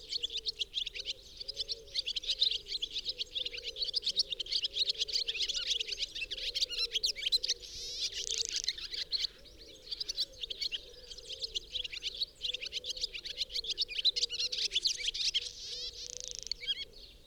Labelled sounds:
Barn Swallow (Hirundo rustica)